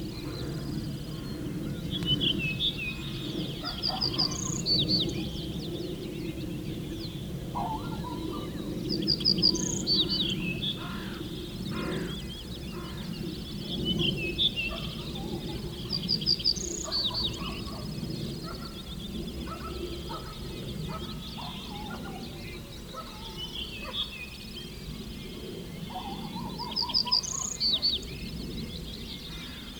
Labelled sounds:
Redwing (Turdus iliacus)
- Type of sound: song